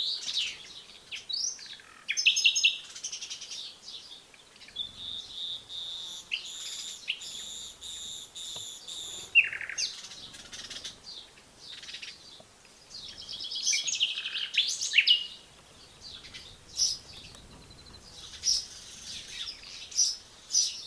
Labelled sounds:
House Sparrow (Passer domesticus)